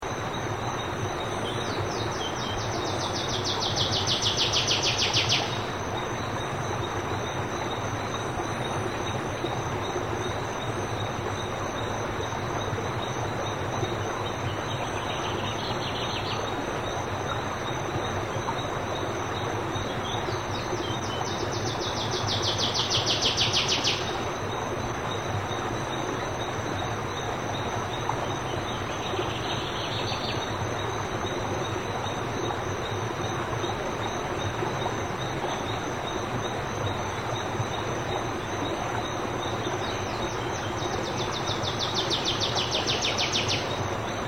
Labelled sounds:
Buff-rumped Warbler (Myiothlypis fulvicauda)
- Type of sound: song
- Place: Serranía Sadiri, Madidi NP, La Paz, Bolivia
- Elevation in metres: 500
- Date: 1999-11-29 8:23
- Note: At 870 m. LNS #101846